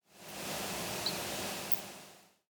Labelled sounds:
Ortolan Bunting (Emberiza hortulana)
- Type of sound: nocturnal flight call
- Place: Cordes-sur-Ciel, Tarn, Occitanie, France
- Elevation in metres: 280
- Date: 2022-09-01 22:40